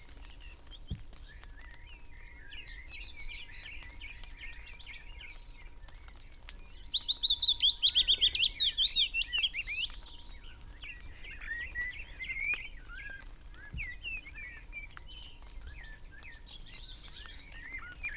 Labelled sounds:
Common Blackbird (Turdus merula)
- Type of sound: song